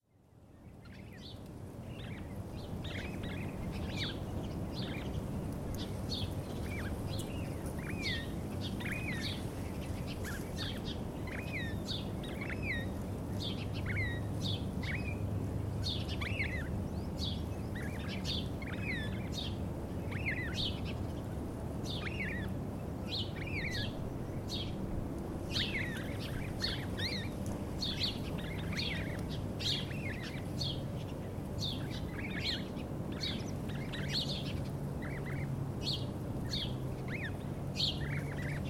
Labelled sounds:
Grey Hypocolius (Hypocolius ampelinus)
- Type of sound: call
- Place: Lulu Island, Abu Dhabi, United Arab Emirates
- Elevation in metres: 0
- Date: 2015-03-20 08:00
- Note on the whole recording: Single bird calling, then others in flock starting to join in. Up to 40 birds, mostly hidden in crown of low Acacia tree